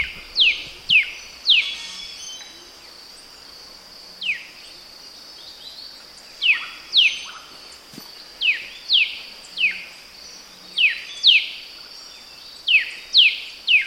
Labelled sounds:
Sulawesi Drongo (Dicrurus montanus)
- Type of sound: call, song
- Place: Gunung Ambang, Sulawesi, Indonesia
- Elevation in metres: 1300
- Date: 2013-09-24 08:30